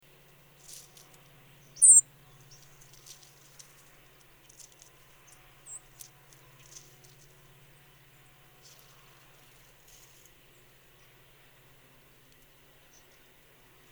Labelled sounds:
LeConte's Sparrow (Ammospiza leconteii)
- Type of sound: call, flight call
- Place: Prairie Green, Kane County, Illinois, United States
- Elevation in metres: 220
- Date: 2020-10-09 07:46